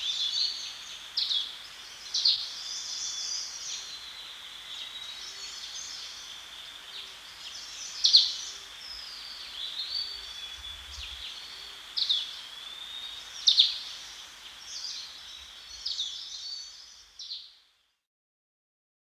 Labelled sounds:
Hume's Treecreeper (Certhia manipurensis)
- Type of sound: call